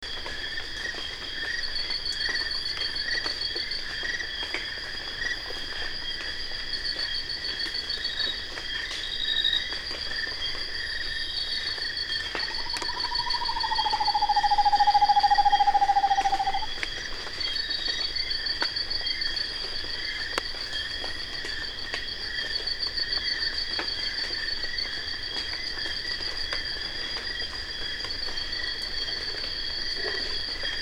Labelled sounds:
Foothill Screech Owl (Megascops roraimae)
- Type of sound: song
- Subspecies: pallidus
- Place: Henri Pittier National Park, Mario Briceno Iragorry, Aragua, Venezuela
- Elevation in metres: 1200
- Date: 2009-02-10 05:30